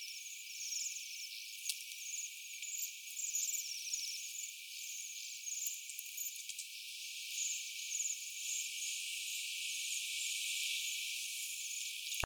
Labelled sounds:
Bohemian Waxwing (Bombycilla garrulus)
- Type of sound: song